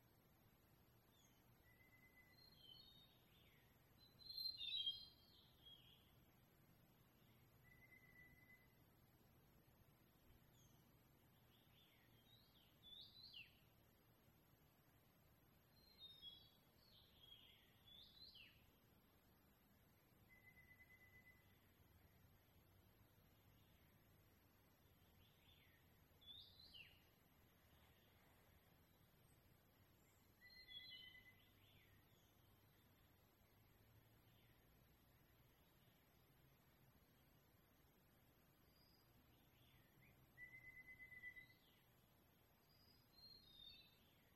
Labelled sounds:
White-tailed Robin (Myiomela leucura)
- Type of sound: song